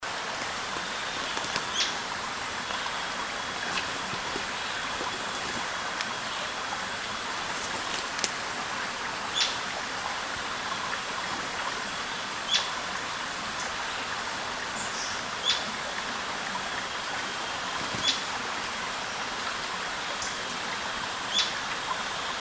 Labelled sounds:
Atlantic Royal Flycatcher (Onychorhynchus swainsoni)
- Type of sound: call
- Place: Intervales State Park. Residential area, Brazil
- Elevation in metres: 850
- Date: 2014-01-08 18:30
- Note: Near It's nest